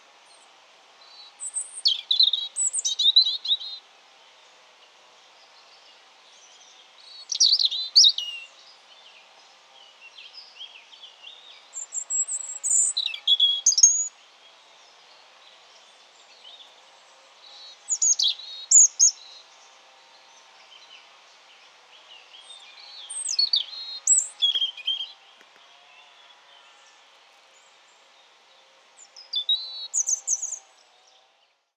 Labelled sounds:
European Robin (Erithacus rubecula)
- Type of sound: song